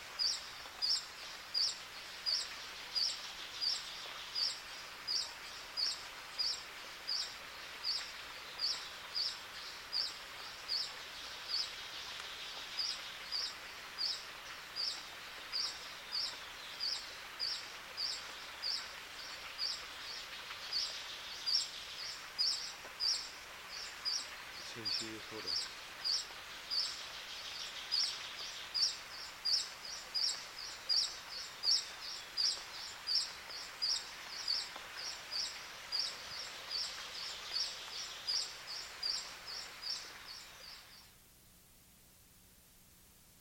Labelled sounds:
Long-billed Hermit (Phaethornis longirostris)